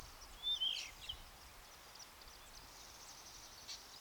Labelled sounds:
Black Scrub Robin (Cercotrichas podobe)
- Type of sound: song
- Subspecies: melanoptera
- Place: Al Husayni, Sabyaa, Jazan, Saudi Arabia
- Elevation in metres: 60
- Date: 2021-05-15 08:00